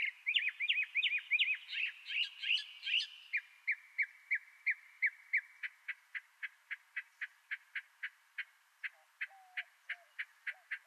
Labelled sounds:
Northern Mockingbird (Mimus polyglottos)
- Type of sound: song